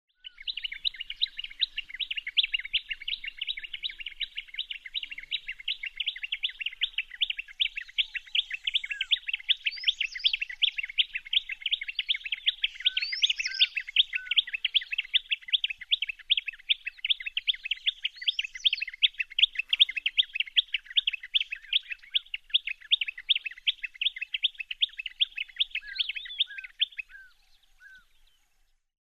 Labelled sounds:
Karamoja Apalis (Apalis karamojae)